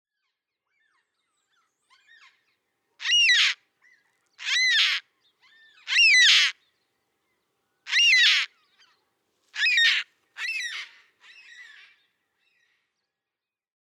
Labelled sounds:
Yellow-tailed Black Cockatoo (Zanda funerea)
- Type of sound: call
- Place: Latrobe, Latrobe Council, Tasmania, Australia
- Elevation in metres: 10
- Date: 2019-08-13 09:30